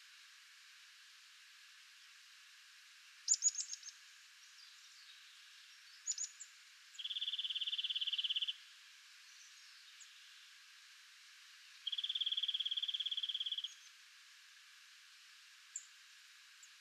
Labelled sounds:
Bridled Titmouse (Baeolophus wollweberi)